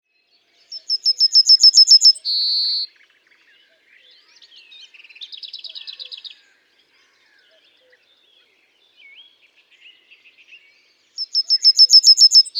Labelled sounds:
Yellowhammer (Emberiza citrinella)
- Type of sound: song
- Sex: male
- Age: adult
- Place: Ventlinge strand, Öland, Sweden
- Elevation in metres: 0
- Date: 2019-05-20 09:39